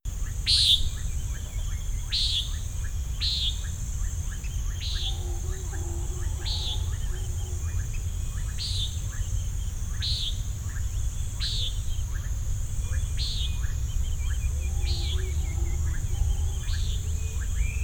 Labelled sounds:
Common Nighthawk (Chordeiles minor)
- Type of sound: song
- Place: Finca Bayano (La Jagua Marsh), Panama
- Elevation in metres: 0
- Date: 2017-06-12 05:51
- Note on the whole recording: Several nighthawks were foraging and calling overhead. Recording was normalized to -3B